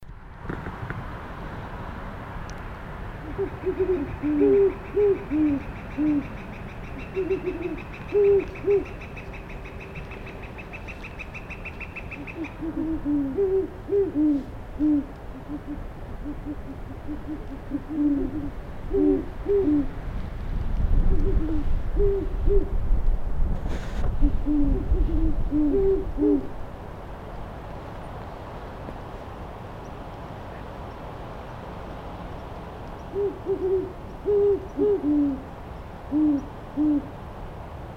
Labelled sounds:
Great Horned Owl (Bubo virginianus)
- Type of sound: song
- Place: Great Falls, Cascade County, Montana, United States
- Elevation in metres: 1000
- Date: 2016-02-26 11:26